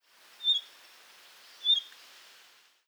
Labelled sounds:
Red-breasted Flycatcher (Ficedula parva)
- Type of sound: call
- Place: Valmaotsa, Tartu, Tartu maakond, Estonia
- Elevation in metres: 50
- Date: 2021-06-16 10:00
- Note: HPF NR Same as XC657146, XC657147